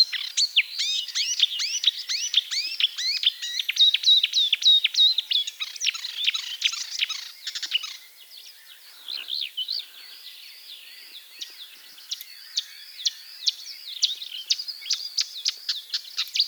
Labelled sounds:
Marsh Warbler (Acrocephalus palustris)